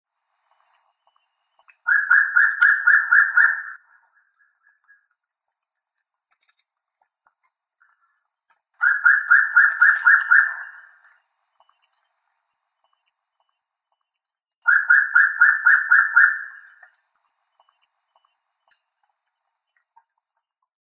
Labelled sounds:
Azure-breasted Pitta (Pitta steerii)
- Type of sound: call
- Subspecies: coelestis
- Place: Bilar, Bohol, Central Visayas, Philippines
- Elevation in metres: 280
- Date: 2019-11-22 10:00